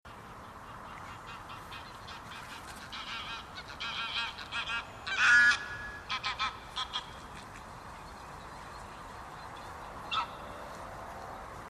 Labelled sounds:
Greylag Goose (Anser anser)
- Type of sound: flight call
- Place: Genneper Parken, Eindhoven, Noord-Brabant, Netherlands
- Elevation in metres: 20
- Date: 2019-04-20 12:13